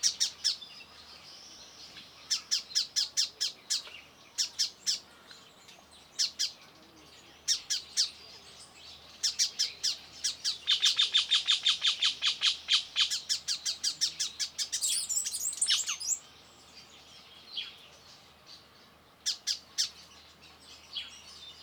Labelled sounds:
Beautiful Sunbird (Cinnyris pulchellus)
- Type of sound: song